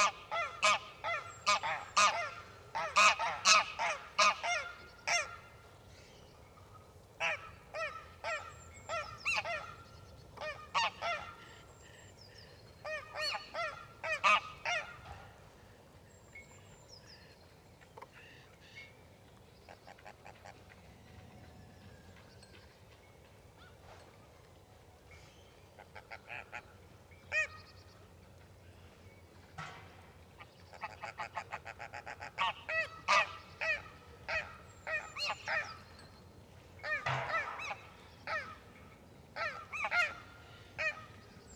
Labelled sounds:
Greylag Goose (Anser anser)